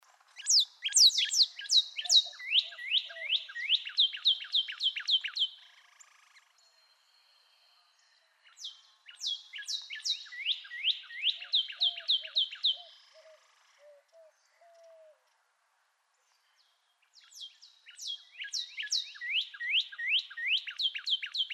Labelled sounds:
Northern Cardinal (Cardinalis cardinalis)
- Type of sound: song
- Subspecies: affinis
- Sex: female, male
- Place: Arroyo Uvalama, Álamos, Sonora, Mexico
- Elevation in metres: 400
- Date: 2018-05-10 07:13
- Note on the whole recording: adult male singing, joined by a female, both climbing higher in a legume, the male departing, the female continuing to sing a little; another male off to the side